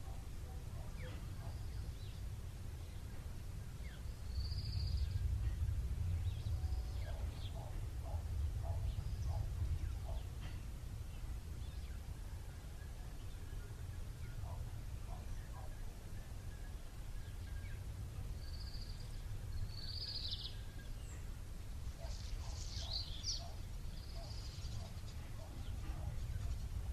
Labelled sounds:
Black Redstart (Phoenicurus ochruros)
- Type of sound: song